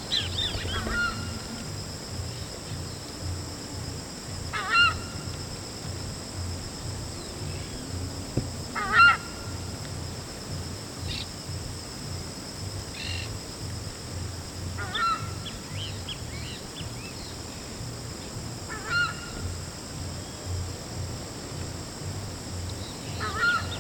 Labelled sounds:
Southern Screamer (Chauna torquata)
- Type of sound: song